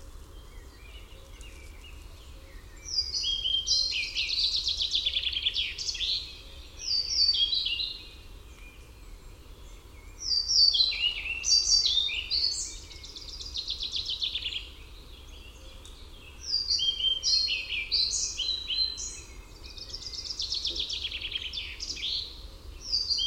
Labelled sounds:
European Pied Flycatcher (Ficedula hypoleuca)
- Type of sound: song